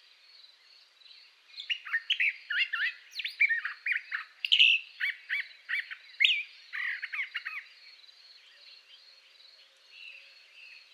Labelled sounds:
Curve-billed Thrasher (Toxostoma curvirostre)
- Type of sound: song